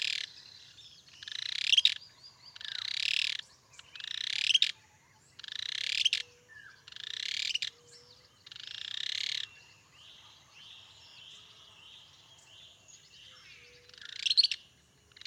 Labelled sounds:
Tawny-crowned Pygmy Tyrant (Euscarthmus meloryphus)
- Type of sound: song